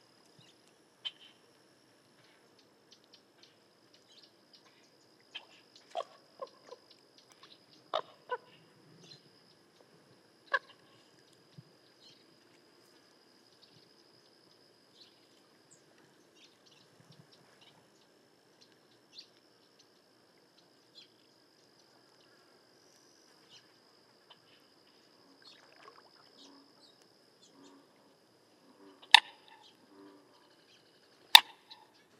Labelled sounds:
American Coot (Fulica americana)